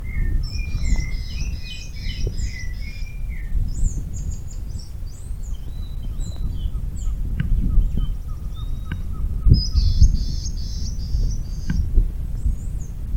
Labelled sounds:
Rufous-tailed Antbird (Drymophila genei)
- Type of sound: song
- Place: Itamonte, Minas Gerais, Brazil
- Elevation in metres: 2100
- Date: 2021-09-24 8:55